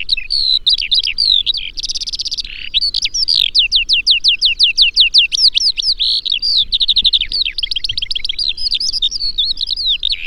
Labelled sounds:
Eurasian Skylark (Alauda arvensis)
- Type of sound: song